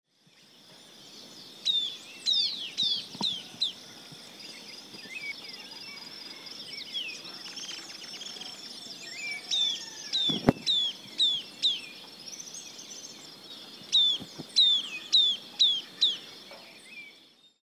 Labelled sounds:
Southern Beardless Tyrannulet (Camptostoma obsoletum)
- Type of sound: song
- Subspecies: maranonicum
- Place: El Progreso, Zumba, Zamora Chinchipe, Ecuador
- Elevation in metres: 1500
- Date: 2016-10-08 10:30